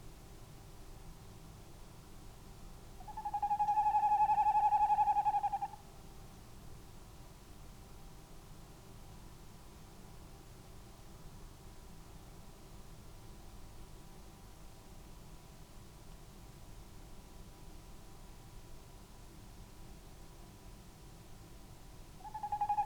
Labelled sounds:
Tawny Owl (Strix aluco)